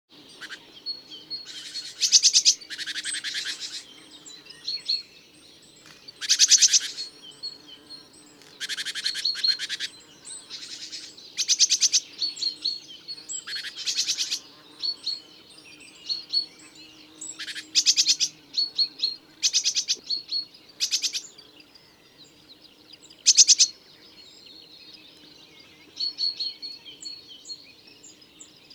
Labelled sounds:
Great Tit (Parus major)
- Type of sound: call
- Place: Sweden Kråks skjutfält, Karlsborg, Västergötland, Sweden
- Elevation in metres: 100
- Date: 2011-04-23 08:22